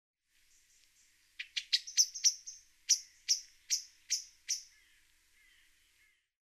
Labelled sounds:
Common Blackbird (Turdus merula)
- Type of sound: alarm call
- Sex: male
- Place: Warszawa, mazowieckie, Poland
- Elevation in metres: 80
- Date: 2019-10-06 19:00